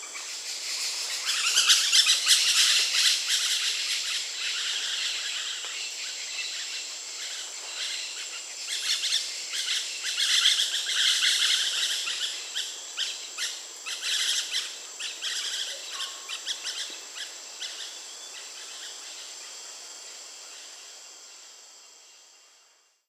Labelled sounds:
Rose-fronted Parakeet (Pyrrhura roseifrons)
- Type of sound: flight call
- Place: Reserva Natural Palmarí, Rio Javarí, AM, Brazil
- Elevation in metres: 80
- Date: 2020-10-27 15:00
- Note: group of about 20 birds taking off and the flying overhead